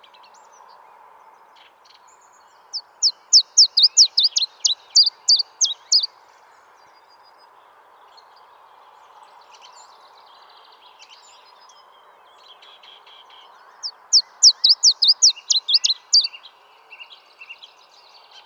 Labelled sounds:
Common Chiffchaff (Phylloscopus collybita)
- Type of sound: song